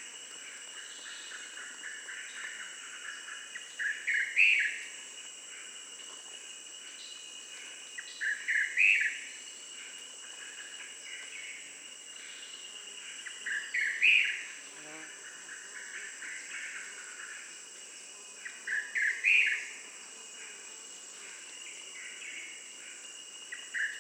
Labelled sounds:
Yellow-bearded Greenbul (Criniger olivaceus)
- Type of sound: song